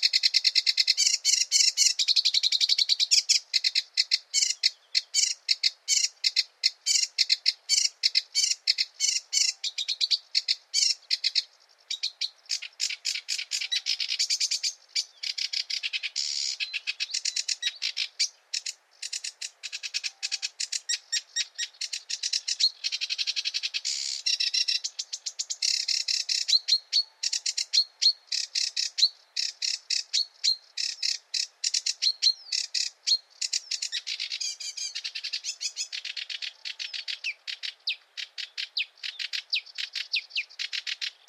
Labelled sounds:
Sedge Warbler (Acrocephalus schoenobaenus)
- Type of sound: song